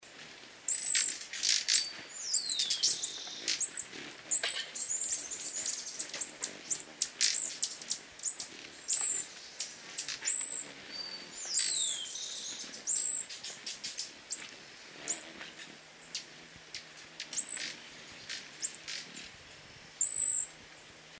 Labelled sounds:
Velvet-purple Coronet (Boissonneaua jardini)
- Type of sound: song
- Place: Paz de las Aves, Pichincha, Ecuador
- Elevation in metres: 1900
- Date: 2008-07-16 10:35
- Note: Filtered below 2000Hz to reduce wing noise from nearby hummingbird feeders in the background